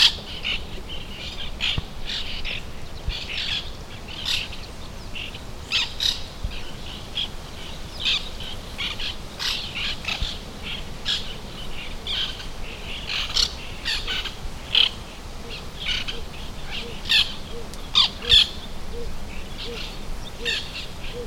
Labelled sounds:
White-winged Tern (Chlidonias leucopterus)
- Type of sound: flight call